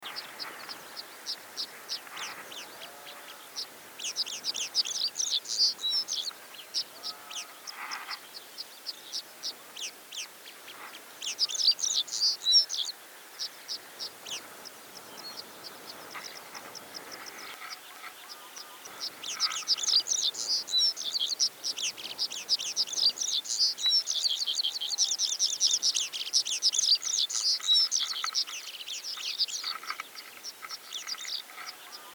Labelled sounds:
Blyth's Pipit (Anthus godlewskii)
- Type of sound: song
- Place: Barig, rocky slopes, Nariinteel, Övörkhangai, Mongolia
- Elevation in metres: 2700
- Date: 2017-05-31 15:31